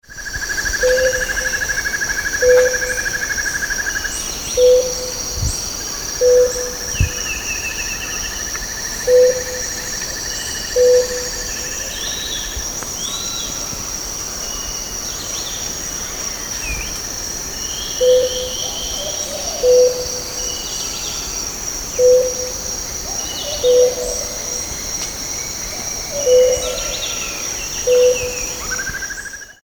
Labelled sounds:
Blue Ground Dove (Claravis pretiosa)
- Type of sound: Song
- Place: Allpahuayo-Mishana Reserve, Loreto, Peru
- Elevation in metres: 120
- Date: 2011-08-06 7:52
- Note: Not seen. Tall varillal forest